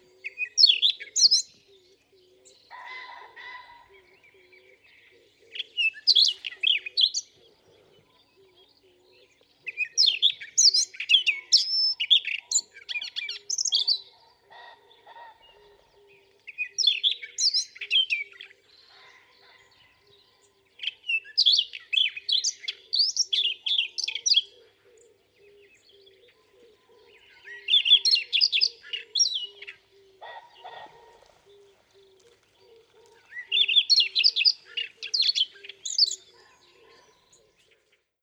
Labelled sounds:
Siberian Rubythroat (Calliope calliope)
- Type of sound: song